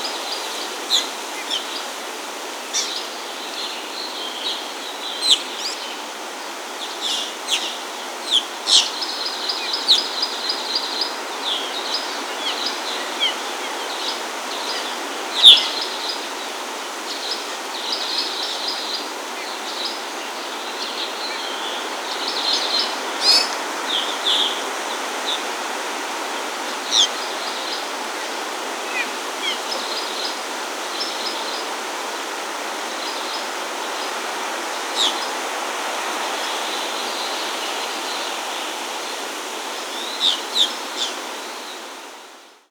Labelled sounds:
Hawaii Amakihi (Chlorodrepanis virens)